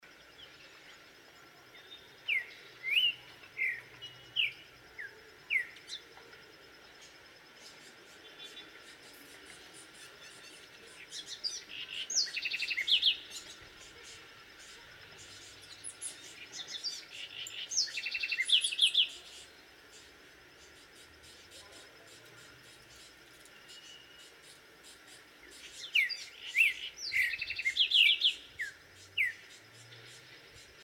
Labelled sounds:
Streaked Saltator (Saltator striatipectus)
- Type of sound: song
- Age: adult
- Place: Fusagasugá, Cundinamarca, Barrio Manila, Colombia
- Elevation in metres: 1699
- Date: 2018-09-19 16:16